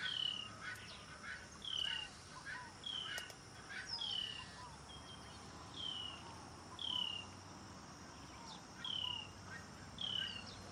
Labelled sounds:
Rufous-sided Crake (Laterallus melanophaius)